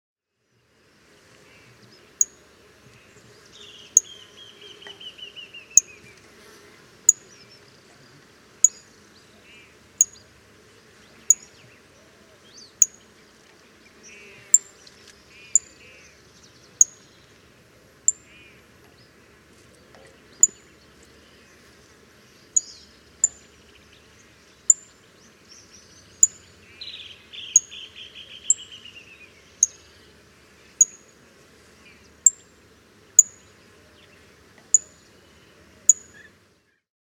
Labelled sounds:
Saffron Finch (Sicalis flaveola)
- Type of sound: call
- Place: San Jose de las Salinas, Córdoba, Argentina
- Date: 2013-10-11 06:30